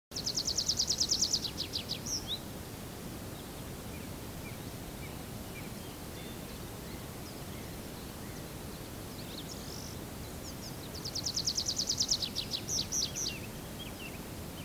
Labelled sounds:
Tree Pipit (Anthus trivialis)
- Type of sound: song
- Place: Augsburg, Siebentischwald (f), Germany
- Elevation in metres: 493
- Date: 2011-05-20